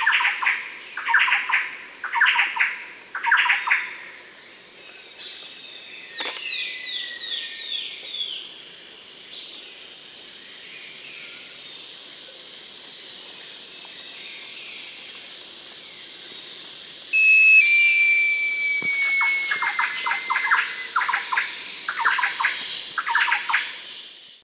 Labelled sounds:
Great Jacamar (Jacamerops aureus)
- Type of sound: song